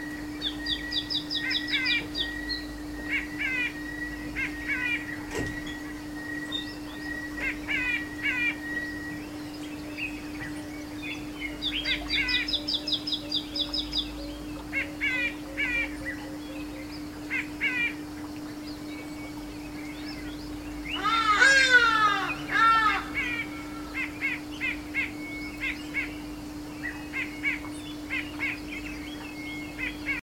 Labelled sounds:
Yellow-bellied Greenbul (Chlorocichla flaviventris)
- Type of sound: call